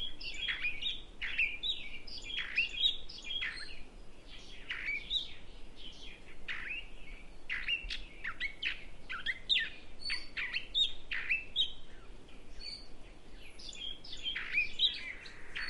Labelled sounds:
Galapagos Mockingbird (Mimus parvulus)
- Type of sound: song